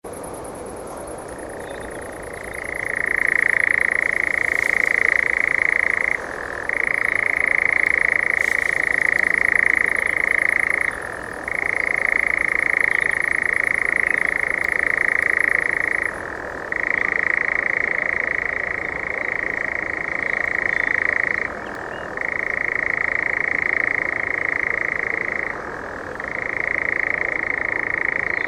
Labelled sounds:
European Nightjar (Caprimulgus europaeus)
- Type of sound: song
- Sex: male
- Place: Cologne, Provincia di Brescia, Lombardia, Italy
- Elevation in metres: 420
- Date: 2016-06-10 21:40